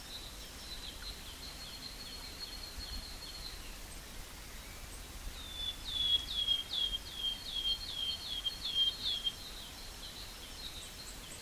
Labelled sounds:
Wood Warbler (Phylloscopus sibilatrix)